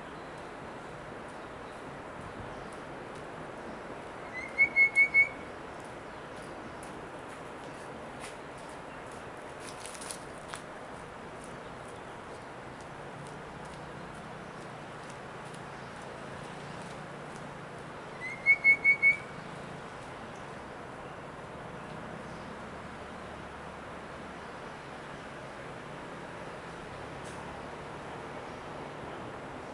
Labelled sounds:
Rufous-capped Babbler (Cyanoderma ruficeps)
- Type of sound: song